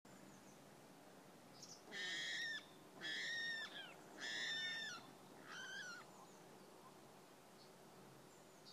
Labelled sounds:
Water Rail (Rallus aquaticus)
- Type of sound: call
- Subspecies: aquaticus
- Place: Rybníky Homolka, Velké Poříčí, Náchod District, Hradec Králové Region, Czech Republic
- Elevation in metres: 360
- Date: 2015-04-24 19:00